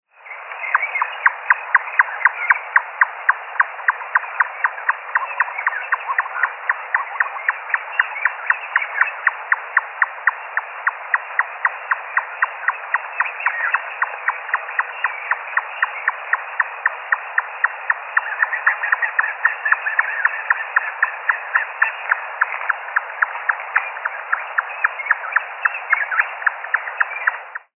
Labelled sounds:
Swamp Nightjar (Caprimulgus natalensis)
- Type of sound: song
- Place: Ruma National Park, Kenya
- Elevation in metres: 1200
- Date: 2012-02-22 19:00